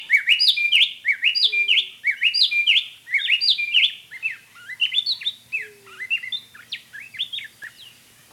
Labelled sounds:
Grey-breasted Wood Wren (Henicorhina leucophrys)
- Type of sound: song
- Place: Cerro Montalban, Carabobo 1200 -, Venezuela
- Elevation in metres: 1500
- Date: 2002-08-06 17:00